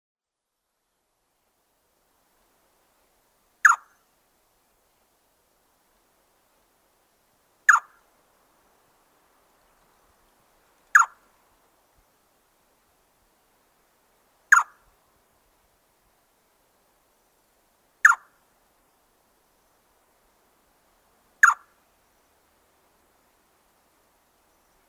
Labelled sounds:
Crested Gallito (Rhinocrypta lanceolata)
- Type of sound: song
- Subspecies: lanceolata
- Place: Parque Nacional Lihue Calel, La Pampa, Argentina